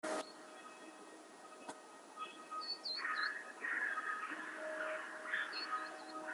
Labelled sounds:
Great Tit (Parus major)
- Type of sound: call
- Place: Augsburg, Vogelmauer 13, Germany
- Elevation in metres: 480
- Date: 2018-01-01 08:30